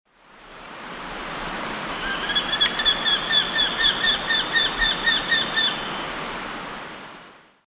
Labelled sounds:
Orange-breasted Falcon (Falco deiroleucus)
- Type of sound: flight call
- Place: Napo: km 11.6 Narupa-Loreto road, Ecuador
- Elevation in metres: 1150